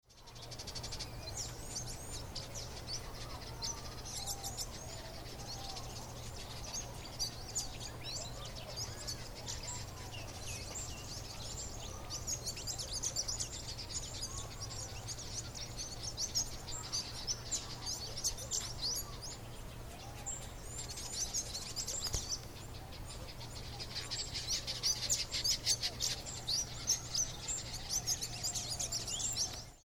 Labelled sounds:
Dusky Indigobird (Vidua funerea)
- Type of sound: Song
- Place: Mount Soche, Blantyre, Malawi
- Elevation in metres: 1350
- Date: 2010-04-02 12:45